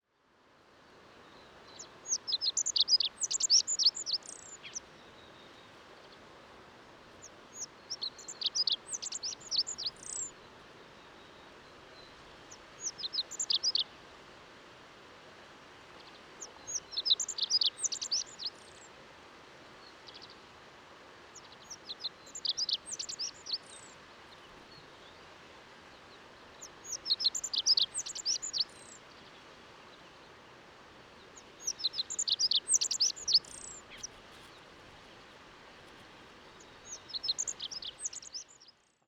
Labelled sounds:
Dunnock (Prunella modularis)
- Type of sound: song
- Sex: male
- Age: adult
- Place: Plataforma de Gredos (near Guisando), Ávila, Castilla y León, Spain
- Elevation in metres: 1800
- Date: 2022-05-23 16:00
- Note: Bird singing perched on a stone. Habitat: mountain 1800 m. Background: sound of water of garganta de Prado Puerto